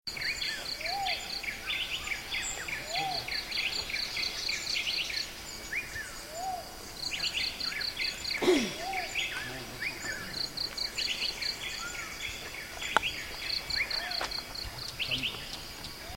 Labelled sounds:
Yellow-throated Leafbird (Chloropsis palawanensis)
- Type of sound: song
- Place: Palawan; near Sabang, Philippines
- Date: 2001-04-20
- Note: Previously published on AVoCet as AV10563. Certainty: less than 100%. ID determined by: not specifically indicated; recordist normally sees birds recorded and indicates if any question; recordist estimates 90%. GPS: estimate from Google Earth